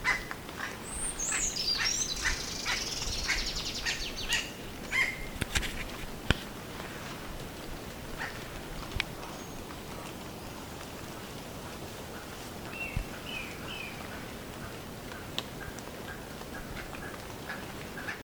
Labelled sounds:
Ochre-breasted Brushfinch (Atlapetes semirufus)
- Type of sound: song